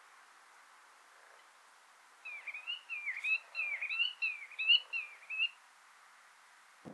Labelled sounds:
Black-tailed Godwit (Limosa limosa)
- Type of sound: flight call
- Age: adult
- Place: Ida Gerhard, Netherlands
- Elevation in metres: 10
- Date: 2023-03-26 01:26